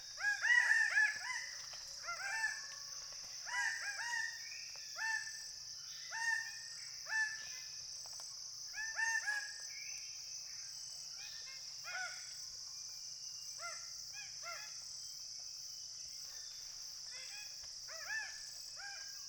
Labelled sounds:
Red Bird-of-paradise (Paradisaea rubra)
- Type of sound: song